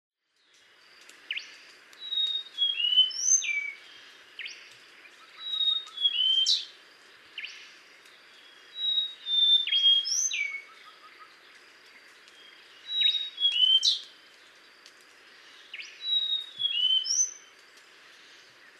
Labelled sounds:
Brown Scrub Robin (Cercotrichas signata)
- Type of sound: song
- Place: Kurisa Moya, Tzaneen, Limpopo, South Africa
- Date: 2013-02-06 06:00